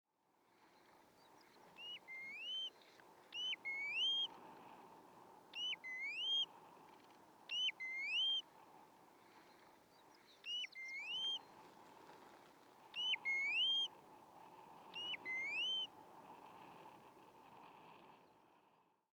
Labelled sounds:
Pacific Golden Plover (Pluvialis fulva)
- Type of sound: song
- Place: Nome, Nome Census Area, Alaska, United States
- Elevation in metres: 0
- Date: 2017-06-09 11:36